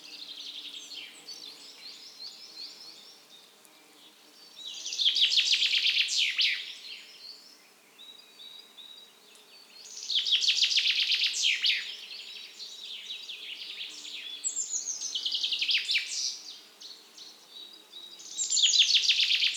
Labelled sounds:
Common Chaffinch (Fringilla coelebs)
- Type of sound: song